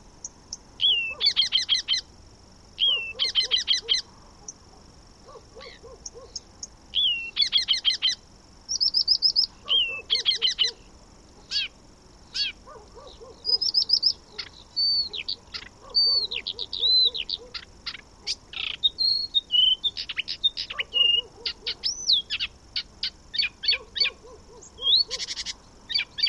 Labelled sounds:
Blyth's Reed Warbler (Acrocephalus dumetorum)
- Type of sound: song